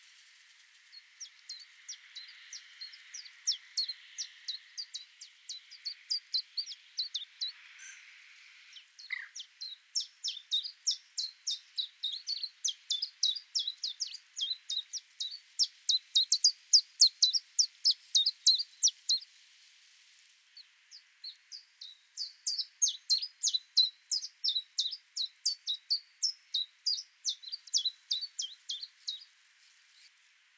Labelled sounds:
Common Chiffchaff (Phylloscopus collybita)
- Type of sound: song
- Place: Herblay, Val-d'Oise, Île-de-France, France
- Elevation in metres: 20
- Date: 2019-01-05 09:00
- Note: A bird showing intermediate features between tristis and collybita (and not necessarily a real hybrid of course). On visual criteria it looked like a perfect tristis, but call and song rather odd